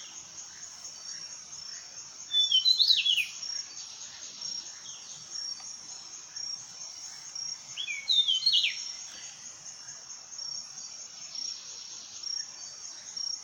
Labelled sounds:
Rufous-breasted Wren (Pheugopedius rutilus)
- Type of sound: song